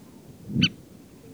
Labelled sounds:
Collared Pratincole (Glareola pratincola)
- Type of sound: flight call
- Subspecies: pratincola
- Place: Chhari Lake north shore, Kutch, GujaratKutch, Gujarat, India
- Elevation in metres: 0
- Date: 2023-01-25 10:00